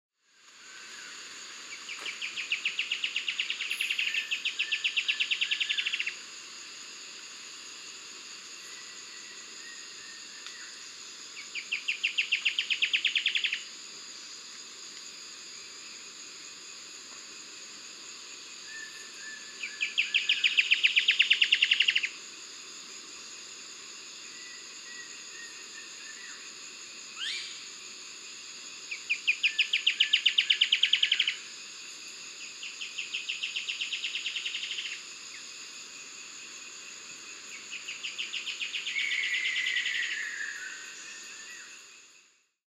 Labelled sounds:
Pygmy Antwren (Myrmotherula brachyura)
- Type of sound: song
- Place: Brownsberg, Brokopondo, Suriname
- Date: 2014-03-17 16:00